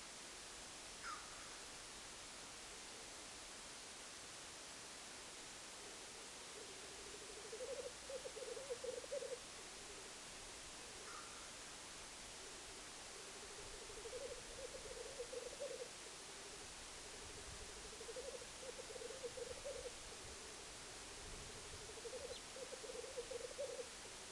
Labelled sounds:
Black Grouse (Lyrurus tetrix)
- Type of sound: song